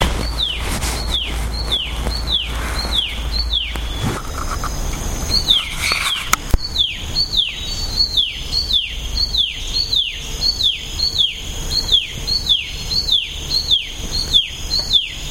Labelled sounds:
Buff-breasted Babbler (Pellorneum tickelli)
- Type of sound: song
- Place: Selangor; Fraser's Hill, Malaysia
- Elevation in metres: 1300
- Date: 2012-11-02 09:22
- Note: I heard this song a lot, but saw the bird only once in four days